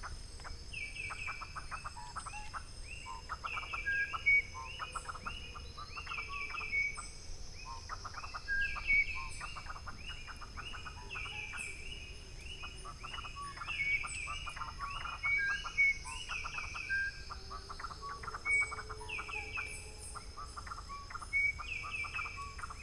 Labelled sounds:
Song Wren (Cyphorhinus phaeocephalus)
- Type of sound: song